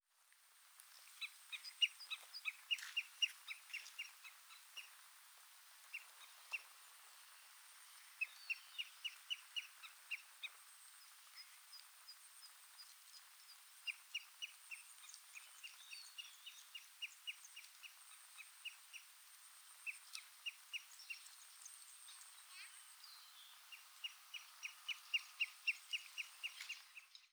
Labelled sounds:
Common Greenshank (Tringa nebularia)
- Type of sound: call
- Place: Chum Kriel (near Krong Kampot), Tuek Chhou, Kampot Province, Cambodia
- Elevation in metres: 0
- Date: 2023-02-06 17:00